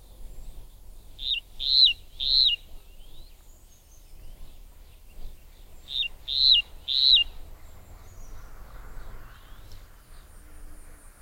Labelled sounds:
Javan Bush Warbler (Locustella montis)